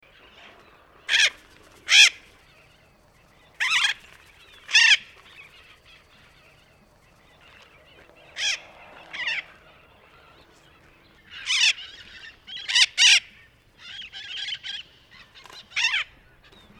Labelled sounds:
Blue-winged Macaw (Primolius maracana)
- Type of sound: call
- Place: Agua Fria Road, Chapada dos Guimaraes, MT, Brazil
- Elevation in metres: 300
- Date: 2012-10-05 07:00
- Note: natural vocalization; calls from a pair of birds flying by at close range in short dry forest